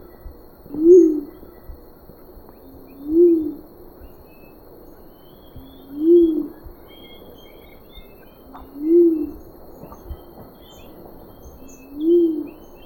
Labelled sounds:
Red-naped Fruit Dove (Ptilinopus dohertyi)
- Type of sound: song
- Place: Sumba - forest patch km 51, Indonesia
- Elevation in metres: 650
- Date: 2015-07-07 10:30